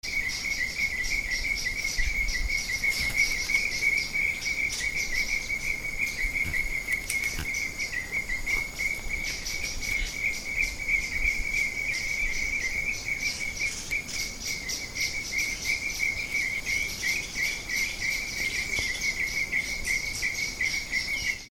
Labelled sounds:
Black-throated Apalis (Apalis jacksoni)
- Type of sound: song
- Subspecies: jacksoni
- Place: Kibira Forest NP (Teza), Burundi
- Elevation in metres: 2150
- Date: 2011-02-06 12:15